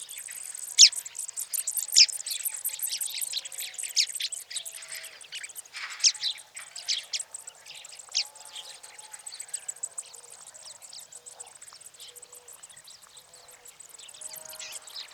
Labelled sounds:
Blyth's Pipit (Anthus godlewskii)
- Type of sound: flight call
- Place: Ögiy, Ulziit, Arkhangai, Mongolia
- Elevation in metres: 1300
- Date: 2022-09-09 08:00